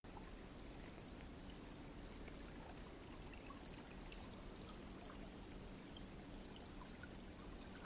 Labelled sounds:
White-throated Dipper (Cinclus cinclus)
- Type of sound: call, flight call
- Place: Jyväskylä, Central Finland, Finland
- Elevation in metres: 10
- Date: 2021-01-16 13:50